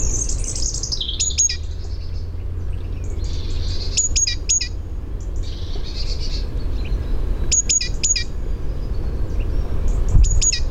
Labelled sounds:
Great Tit (Parus major)
- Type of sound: call